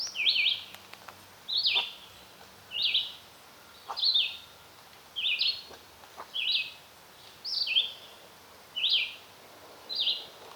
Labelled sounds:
Red-eyed Vireo (Vireo olivaceus)
- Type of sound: song
- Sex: male
- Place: Lackawanna River Heritage Trail, Archbald, Lackawanna County, Pennsylvania, United States
- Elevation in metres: 260
- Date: 2016-06-29 11:30
- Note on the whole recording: Natural vocalizations of a lone male vireo, perched in the open below the canopy Recorded using Nokia Lumia 635 with Audio Recorder HiFi app; edited with Audacity: volume amplification